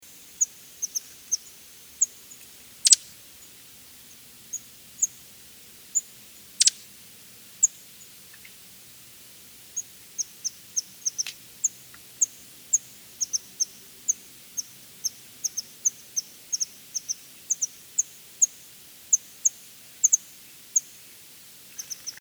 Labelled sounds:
Mouse-colored Penduline Tit (Anthoscopus musculus)
- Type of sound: call
- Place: Awash NP, Oromia, Ethiopia
- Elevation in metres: 1000
- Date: 2015-12-10